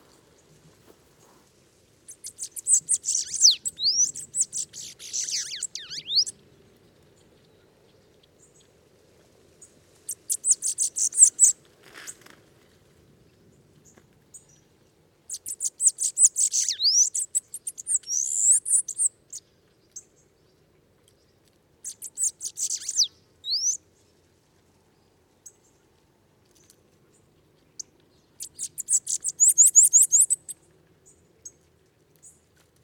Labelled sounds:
Bananaquit (Coereba flaveola)
- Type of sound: song
- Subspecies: chloropyga
- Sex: male
- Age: adult
- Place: Damião, Paraíba, Brazil
- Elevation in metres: 600
- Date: 2022-10-27 10:00